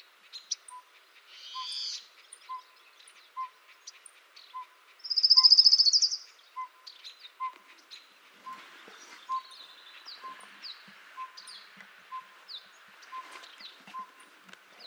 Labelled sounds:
Orange-crowned Warbler (Leiothlypis celata)
- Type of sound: song